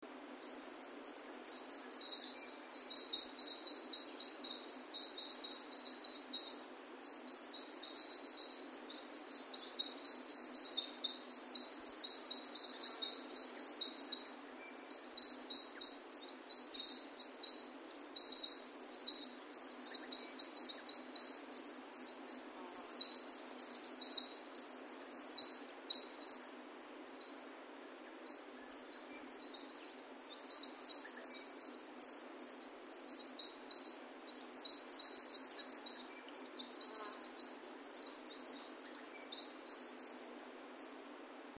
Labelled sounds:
New Holland Honeyeater (Phylidonyris novaehollandiae)
- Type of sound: call
- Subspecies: canescens
- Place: Tasman NP. TAS, Australia
- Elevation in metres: 30
- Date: 2009-11-07
- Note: A roaming party of around 10 birds